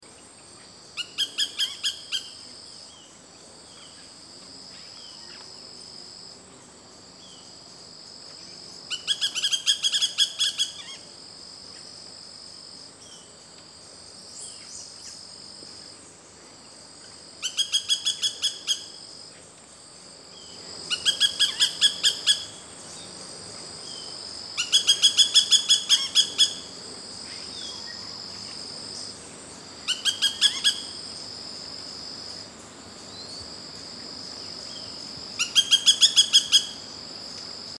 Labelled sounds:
Painted Parakeet (Pyrrhura picta)
- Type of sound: alarm call
- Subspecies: picta
- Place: Saül, French Guiana
- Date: 2010-02-13 13:30
- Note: group of 20 birds